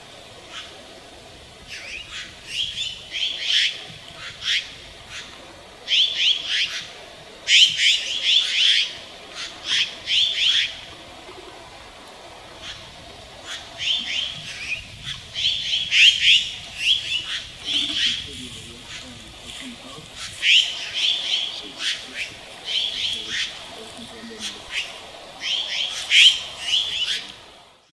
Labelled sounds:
Transvolcanic Jay (Aphelocoma ultramarina)
- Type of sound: call